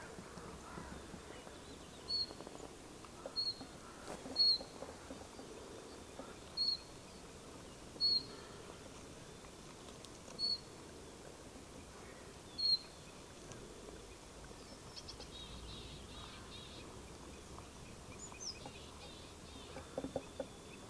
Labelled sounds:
Common Chiffchaff (Phylloscopus collybita)
- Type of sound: call
- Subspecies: tristis
- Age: adult
- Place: Bogdain Khid, Bayanzurkh, Ulaanbaatar, Mongolia
- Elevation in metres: 1700
- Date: 2023-05-22 05:30